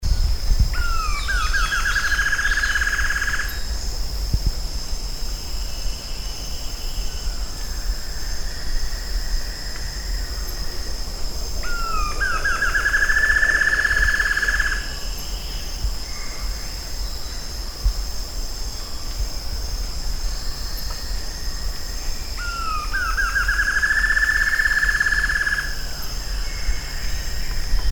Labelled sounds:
Common Paradise Kingfisher (Tanysiptera galatea)
- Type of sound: song
- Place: above Wailebed, Batanta Island, Papua Barat, Indonesia
- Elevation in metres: 300
- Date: 2008-08-28